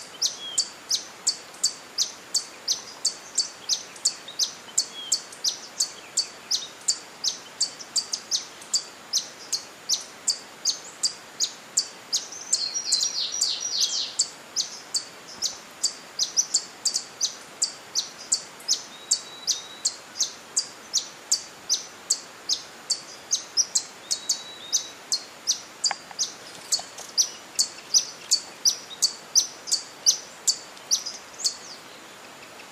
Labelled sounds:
White-vented Violetear (Colibri serrirostris)
- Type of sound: song